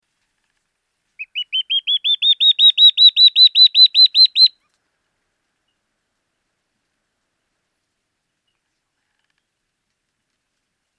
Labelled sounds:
Crescent-faced Antpitta (Grallaricula lineifrons)
- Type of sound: song
- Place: Acanama, Loja, Ecuador
- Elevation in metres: 3300
- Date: 2013-02-01 08:45
- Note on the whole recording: songs from the same bird as in XC120782, in response to playback